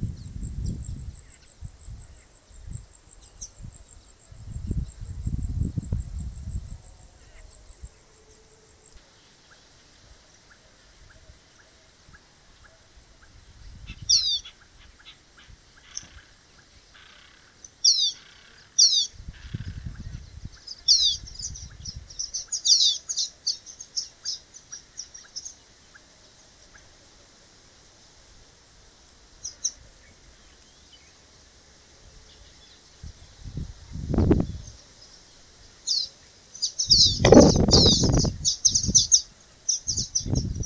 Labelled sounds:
Black-rumped Waxbill (Estrilda troglodytes)